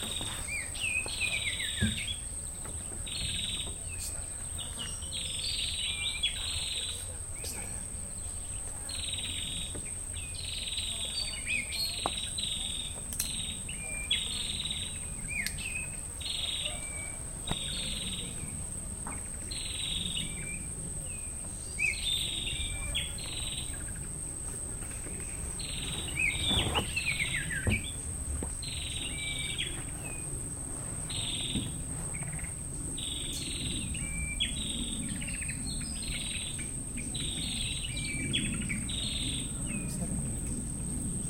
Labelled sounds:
Olive-backed Tailorbird (Orthotomus sepium)
- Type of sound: song